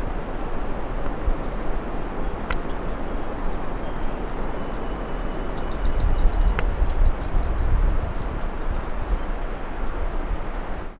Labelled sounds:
Opal-crowned Tanager (Tangara callophrys)
- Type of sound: call
- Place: Limonchayoc, Cusco, Peru
- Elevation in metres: 950
- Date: 2011-03-29 7:10
- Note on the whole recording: Flock of about 10; all birds seen well (most of flock) were this species. Flying off at end